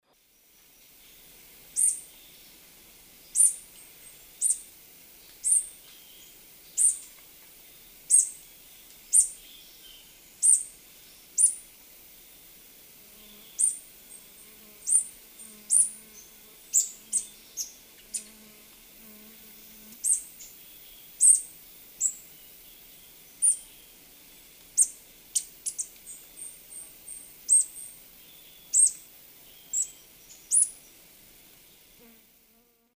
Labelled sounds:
Dusky Bush Tanager (Chlorospingus semifuscus)
- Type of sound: alarm call, call
- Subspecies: semifuscus
- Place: Esmeraldas: San Vicente Alto, Cordillera de Lachas, Cotacachi-Cayapas Ecological Reserve, Ecuador
- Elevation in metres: 1750